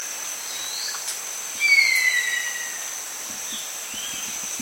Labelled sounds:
Savanna Hawk (Buteogallus meridionalis)
- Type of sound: call
- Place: Montsinéry-Tonnegrande, Rivière des Cascades, French Guiana
- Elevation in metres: 10
- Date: 2018-12-16 11:00